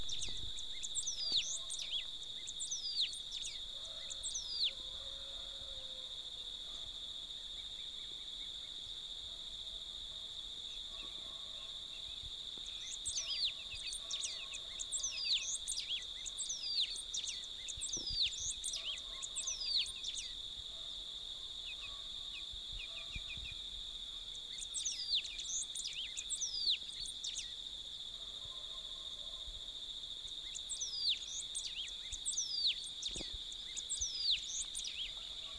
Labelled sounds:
Pampa Finch (Embernagra platensis)
- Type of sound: song
- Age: adult
- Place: Ibitirama, Espírito Santo, Brazil
- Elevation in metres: 800
- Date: 2022-06-05 06:30